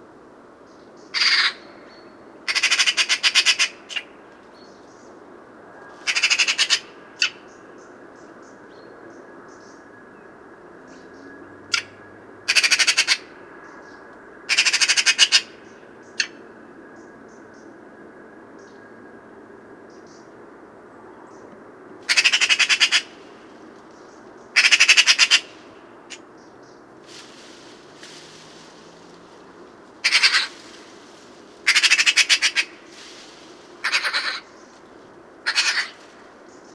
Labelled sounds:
Eurasian Magpie (Pica pica)
- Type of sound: call